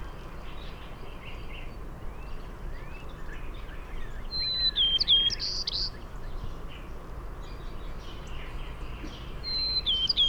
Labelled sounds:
White-crowned Sparrow (Zonotrichia leucophrys)
- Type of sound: song